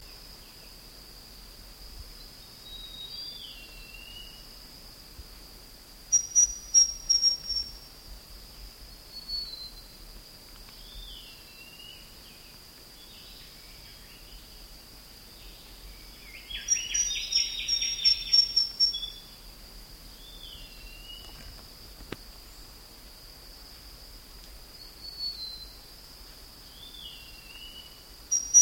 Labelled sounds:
Tawny-backed Fantail (Rhipidura superflua)
- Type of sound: song
- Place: Buru; a few km from Danau Rana, Indonesia
- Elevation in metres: 1050
- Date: 1999-01-06
- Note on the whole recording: Previously published on AVoCet as AV4315. Certainty: not specifically indicated; recordist normally sees birds recorded and indicates if any question. GPS: estimate from Google Earth. Habitat: primary forest